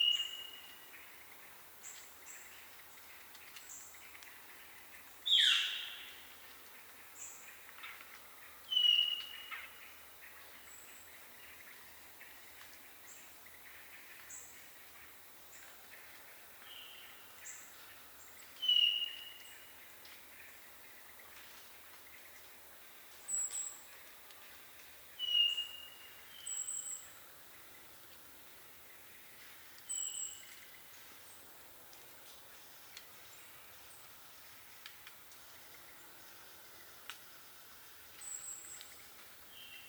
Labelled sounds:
Hermit Thrush (Catharus guttatus)
- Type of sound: call